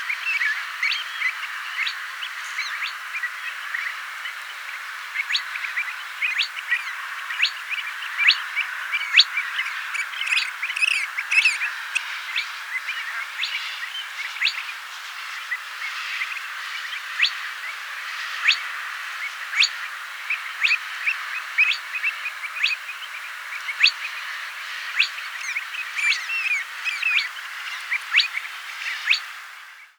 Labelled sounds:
Spotted Crake (Porzana porzana)
- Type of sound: song